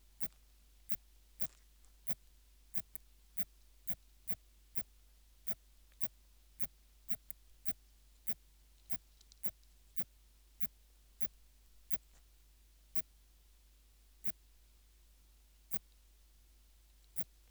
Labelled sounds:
Sickle-bearing Bush-cricket (Phaneroptera falcata)